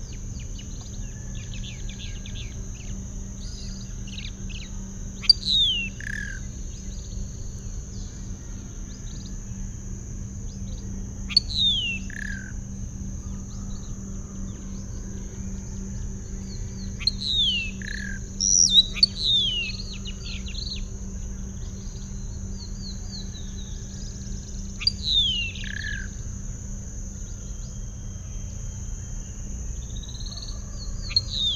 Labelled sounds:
Black Catbird (Melanoptila glabrirostris)
- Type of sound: song